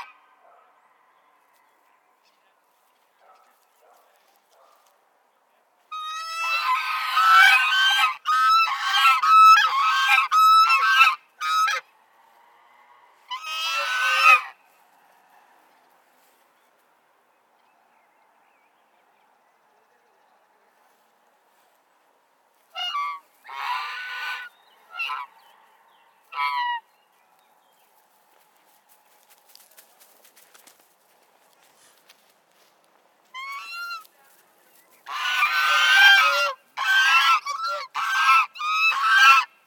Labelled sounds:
Swan Goose (Anser cygnoides)
- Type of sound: alarm call